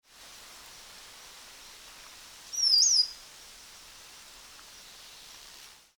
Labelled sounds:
White-breasted Cuckooshrike (Ceblepyris pectoralis)
- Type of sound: call
- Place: Mutinondo Wilderness area, Northern Province, Zambia
- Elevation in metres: 1500
- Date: 2020-12-06